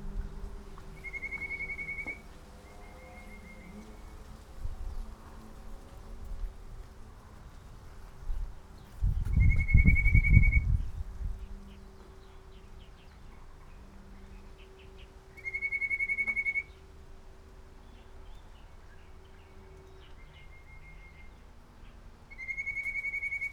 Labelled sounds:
Rufous-capped Babbler (Cyanoderma ruficeps)